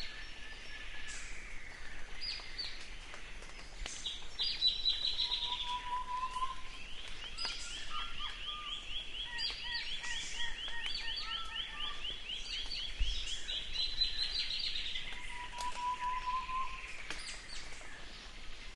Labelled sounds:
Tapajos Antpitta (Myrmothera subcanescens)
- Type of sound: song